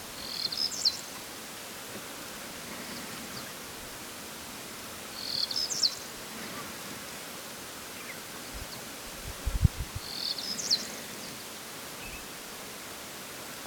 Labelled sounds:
Cinnamon-breasted Bunting (Emberiza tahapisi)
- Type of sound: call